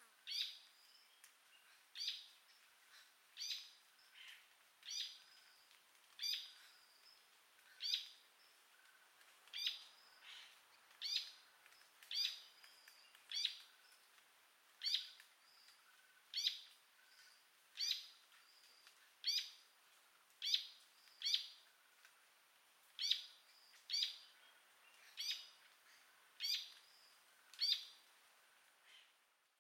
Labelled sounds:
Grey-backed Camaroptera (Camaroptera brevicaudata)
- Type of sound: call